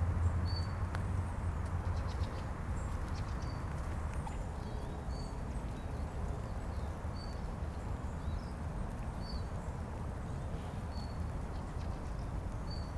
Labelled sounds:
Thrush Nightingale (Luscinia luscinia)
- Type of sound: alarm call